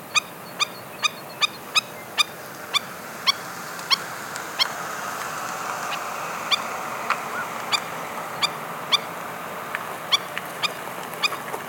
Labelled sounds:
Black-necked Stilt (Himantopus mexicanus)
- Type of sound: alarm call